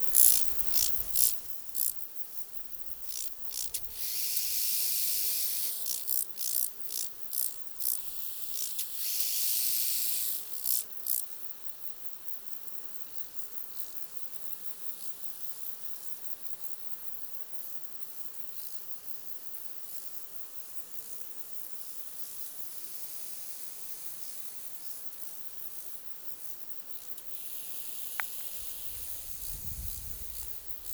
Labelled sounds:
Arcyptera fusca
- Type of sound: calling song
- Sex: male
- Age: adult
- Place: Col de la Crouzette, France
- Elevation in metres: 1240
- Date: 1993-08-17
- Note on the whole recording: div. m, veel andere soorten, 22.5°C, setting: 2.0, social: m